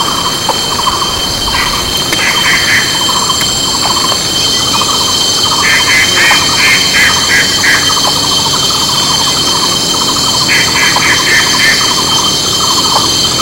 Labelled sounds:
Grey Treepie (Dendrocitta formosae)
- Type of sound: call
- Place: Manmao, Arunachal Pradesh, India
- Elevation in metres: 550
- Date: 2013-10-18 07:10